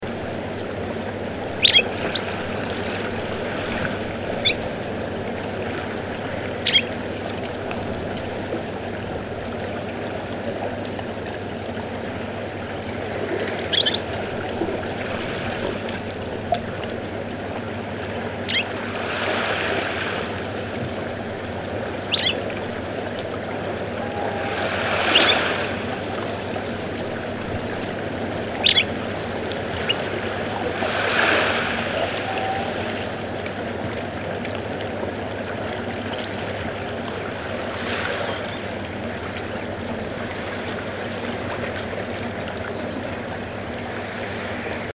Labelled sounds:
European Goldfinch (Carduelis carduelis)
- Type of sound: call
- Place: Rhodes (near Lindos), Southern Aegean, Egeo, Greece
- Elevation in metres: 50
- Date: 2015-11-15 12:00